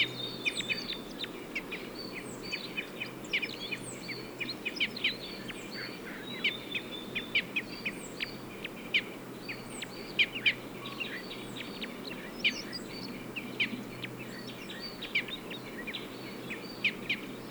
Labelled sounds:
Red Crossbill (Loxia curvirostra)